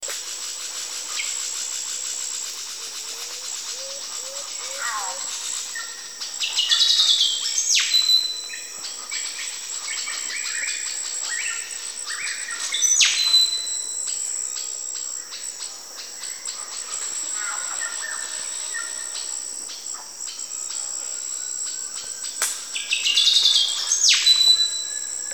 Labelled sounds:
White-bellied Thicket Fantail (Rhipidura leucothorax)
- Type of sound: call, song
- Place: Nimbokrang, Jayapura, Papua, Indonesia
- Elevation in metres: 70
- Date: 2019-08-14 8:57